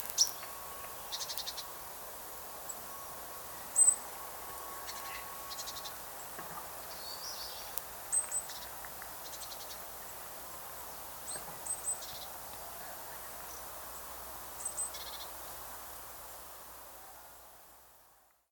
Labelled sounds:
Great Tit (Parus major)
- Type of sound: call
- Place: Sítio de Cabanas, São Vicente, Braga, Braga, Portugal
- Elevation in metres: 150
- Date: 2022-01-27 10:08